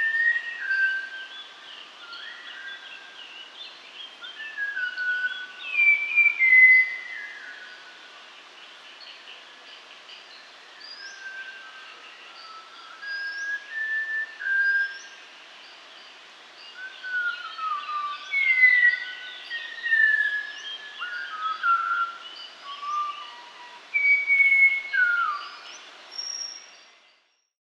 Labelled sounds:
Malabar Whistling Thrush (Myophonus horsfieldii)
- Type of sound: song